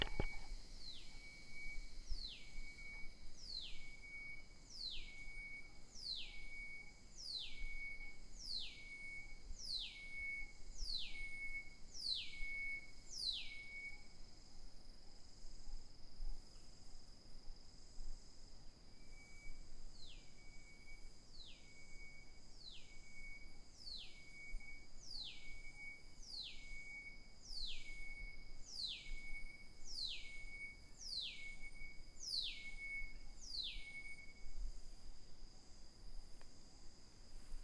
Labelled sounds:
Brown-headed Jewel-babbler (Ptilorrhoa geislerorum)
- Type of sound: song
- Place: Pantura Yapen, Kepulauan Yapen Regency, Papua, Indonesia
- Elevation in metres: 440
- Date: 2019-09-09 21:00